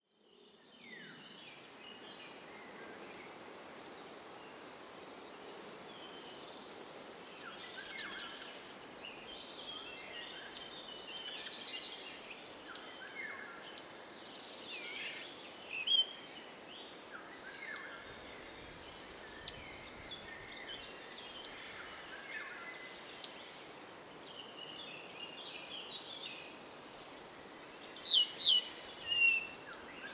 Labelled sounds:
Collared Flycatcher (Ficedula albicollis)
- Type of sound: song
- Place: Naturpark Stromberg-Heuchelberg, Baden-Württemberg, Germany
- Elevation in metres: 300
- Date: 2016-05-14 10:15
- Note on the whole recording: Fruit orchard close to deciduous forest